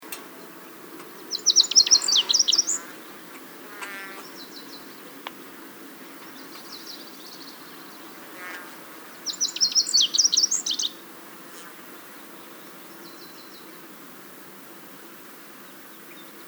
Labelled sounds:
Lazuli Bunting (Passerina amoena)
- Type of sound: song
- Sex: male
- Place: Blue Ridge Rd, Solano County, California, United States
- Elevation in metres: 750
- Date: 2023-05-19 08:01